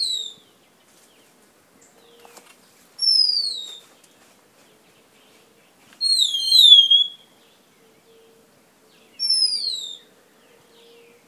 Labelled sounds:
Plumbeous-backed Thrush (Turdus reevei)